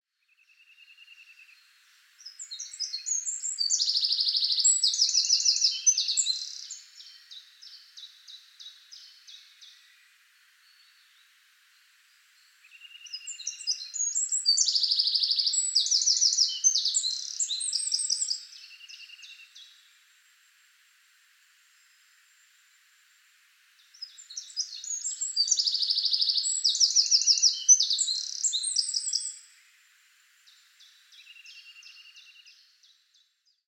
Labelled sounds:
Eurasian Wren (Troglodytes troglodytes)
- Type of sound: song
- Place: Baskemölla, Simrishamn Municipality, Skåne län, Sweden
- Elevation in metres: 20
- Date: 2024-04-12 11:00